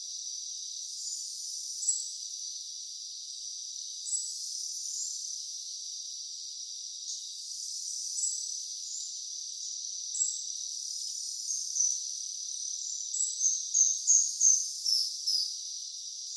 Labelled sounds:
Sangihe Hanging Parrot (Loriculus catamene)
- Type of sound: call
- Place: Tamako, Kabupaten Kepulauan Sangihe, Sulawesi Utara, Indonesia
- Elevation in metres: 550
- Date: 2017-07-25 09:30